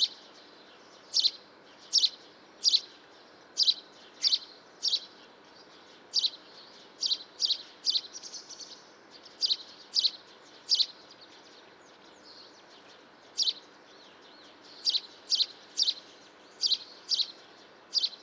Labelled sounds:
House Sparrow (Passer domesticus)
- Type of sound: song